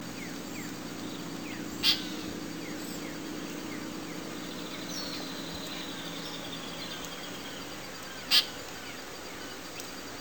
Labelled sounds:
Masked Tityra (Tityra semifasciata)
- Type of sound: call
- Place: Felipe Carillo, Quintana Roo, Mexico
- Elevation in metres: 0
- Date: 1998-11-18 09:00
- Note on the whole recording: ID certainty 100%. (Archiv. tape 70 side A track 42 seq. A)